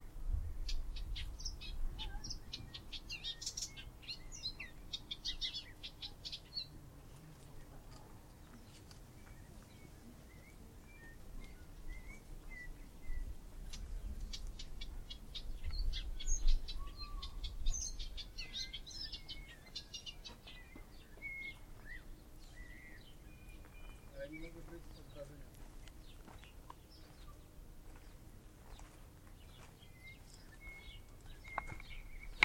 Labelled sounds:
Western Olivaceous Warbler (Iduna opaca)
- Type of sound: song
- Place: near Rissani, Meknes-Tafilalet, Morocco
- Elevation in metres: 750
- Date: 2016-04-05 13:00
- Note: Iduna opaca?